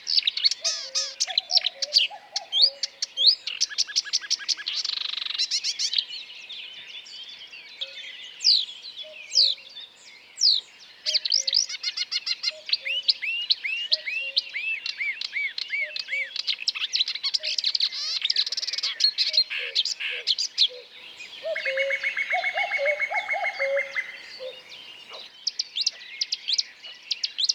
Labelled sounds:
Common Cuckoo (Cuculus canorus)
- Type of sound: call
- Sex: female, male
- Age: adult
- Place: Ammerdamm Ost, near Fischen (near Pähl), Weilheim-Schongau, Upper Bavaria, Bavaria, Germany
- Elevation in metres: 550
- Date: 2010-06-13 04:52
- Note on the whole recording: cuts from a long dawn recording with a Marsh Warbler (XC696236). From time to time the excited Cuckoos come near, singing, even duets, the female calls its typical warbling, and both an exctiting- sound, nearly voiceless - in 00:19, 00:25, 00:42, mostly at the end of a song